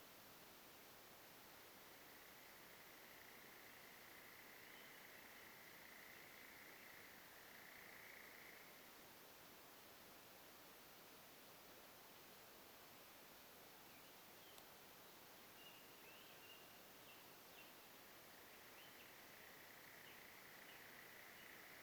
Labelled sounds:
European Nightjar (Caprimulgus europaeus)
- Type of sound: call
- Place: Gruszeczka, milicki, Województwo dolnośląskie, Poland
- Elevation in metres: 120
- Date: 2020-06-24 02:00